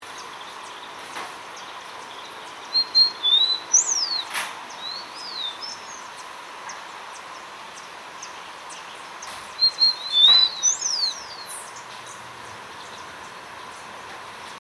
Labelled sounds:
Rufous-collared Sparrow (Zonotrichia capensis)
- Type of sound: song
- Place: Hotel Savegre, San Gerardo de Dota, San José, Costa Rica
- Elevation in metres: 2200
- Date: 2020-12-13 08:00